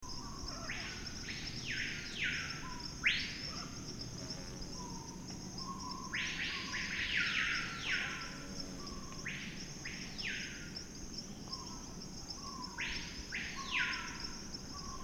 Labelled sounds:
Screaming Piha (Lipaugus vociferans)
- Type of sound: song
- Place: Parauapebas, Pará, Brazil
- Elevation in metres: 700
- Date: 2019-04-25 07:00